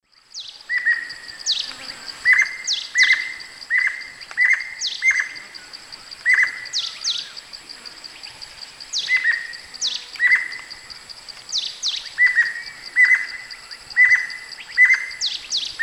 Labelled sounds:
Greater Necklaced Laughingthrush (Pterorhinus pectoralis)
- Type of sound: song
- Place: Song Thai (Maharaj), Thung Yai Naresuan Wildlife Sanctuary, Thailand
- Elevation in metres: 480
- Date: 2015-04-13 18:00
- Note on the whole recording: Mystery bird at the beginning with a strident, high-pitched voice that shows nicely on the sonogram